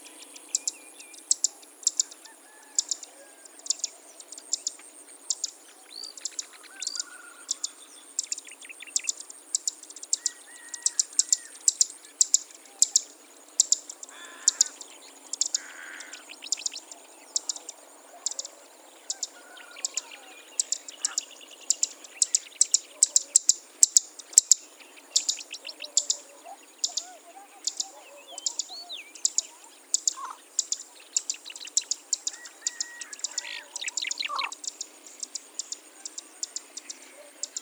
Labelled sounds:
Zitting Cisticola (Cisticola juncidis)